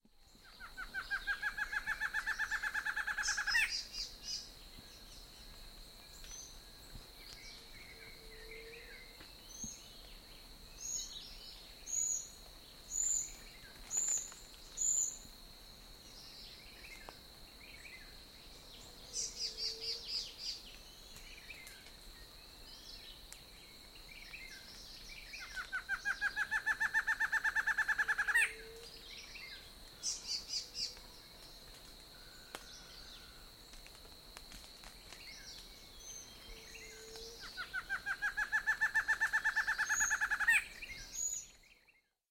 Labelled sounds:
Barred Antshrike (Thamnophilus doliatus)
- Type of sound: call
- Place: Tikal National Park, old airstrip, Peten, Guatemala
- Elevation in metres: 240
- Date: 2018-08-01 07:00
- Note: Male seen well whilst calling from just above track in secondary forest